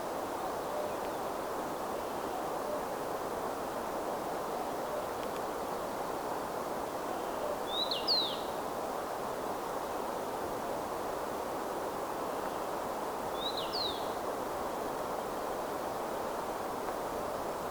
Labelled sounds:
Common Rosefinch (Carpodacus erythrinus)
- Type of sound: song